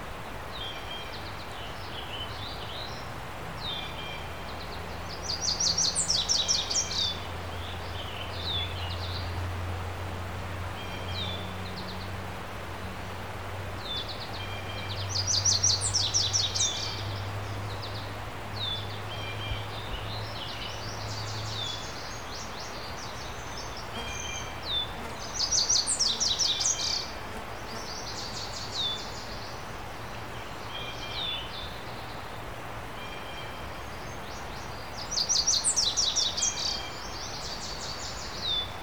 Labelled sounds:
Lazuli Bunting (Passerina amoena)
- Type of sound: song